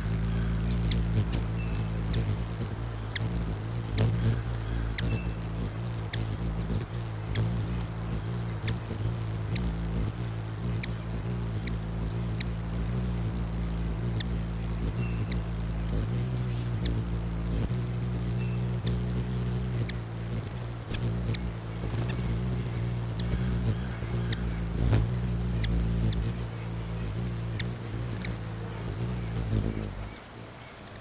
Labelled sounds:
Black-chinned Hummingbird (Archilochus alexandri)
- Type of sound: chip note at feeder. wingbeat sound compare to ruby-throated